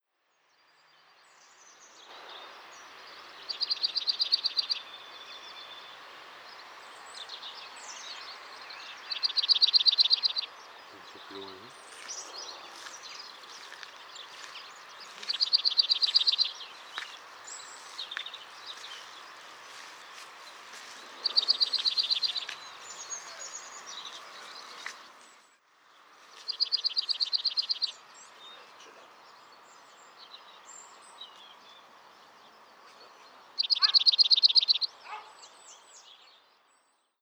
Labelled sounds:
Cirl Bunting (Emberiza cirlus)
- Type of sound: song
- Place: Plélan-le-Grand, Ille-et-Vilaine, Bretagne, France
- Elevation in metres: 120
- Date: 2021-02-21 11:57
- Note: Tascam DR05 and Dodotronic parabole